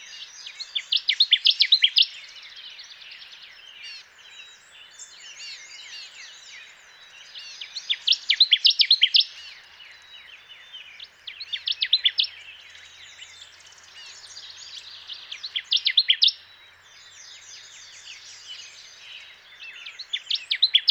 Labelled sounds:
Connecticut Warbler (Oporornis agilis)